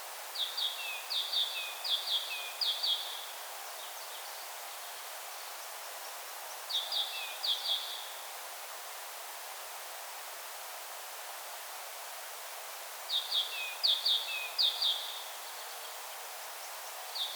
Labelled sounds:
Great Tit (Parus major)
- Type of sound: song